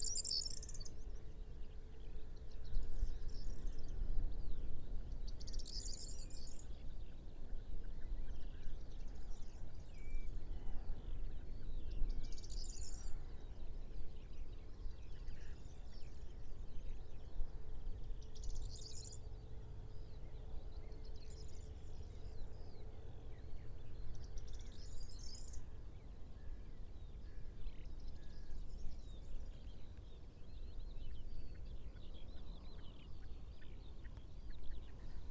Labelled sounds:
Corn Bunting (Emberiza calandra)
- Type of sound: song